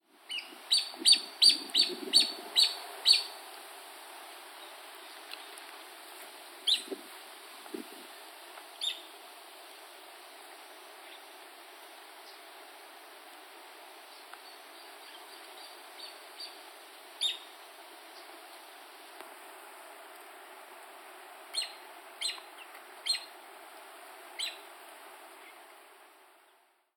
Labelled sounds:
Crowned Hornbill (Lophoceros alboterminatus)
- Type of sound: call
- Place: Kolwezi, Katanga, Congo (Democratic Republic)
- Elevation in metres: 1500
- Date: 2018-05-05 10:00
- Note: Miombo scrub habitat with a small grove of trees. Group of 6 hornbills flying and perched about 10 m above ground